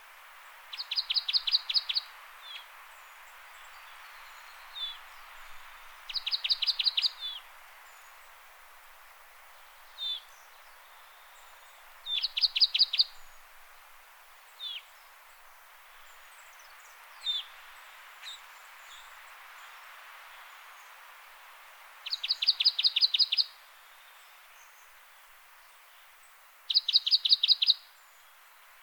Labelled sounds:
Olive Warbler (Peucedramus taeniatus)
- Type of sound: song
- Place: Rustler Park, Chiricahua Mountains, Cochise County, Arizona, United States
- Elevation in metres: 2570
- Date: 2007-07-06 09:02